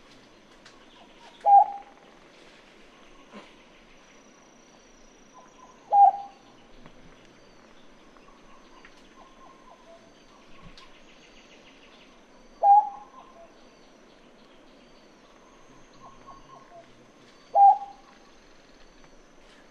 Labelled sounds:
Rufous-headed Ground Roller (Atelornis crossleyi)
- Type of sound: song